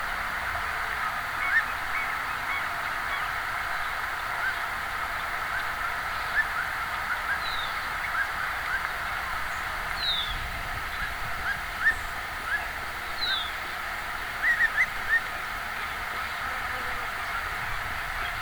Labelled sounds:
Black-crowned Monjita (Neoxolmis coronatus)
- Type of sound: call